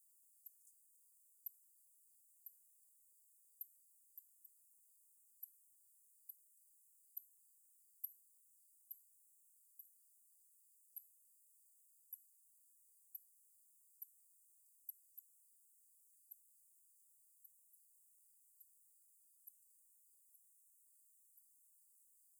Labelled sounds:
European Free-tailed Bat (Tadarida teniotis)
- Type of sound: echolocation
- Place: Arrondissement d'Ajaccio (near Ocana), Corse-du-Sud, Corse, France
- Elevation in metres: 180
- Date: 2023-08-21 05:33
- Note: Nocmig : enregistreur Zoom H5, micros omnidirectionnels (stéréo), high pass filter 500 Hz Habitat : maquis, pâtures SNR : 23 dB (ISO/ITU)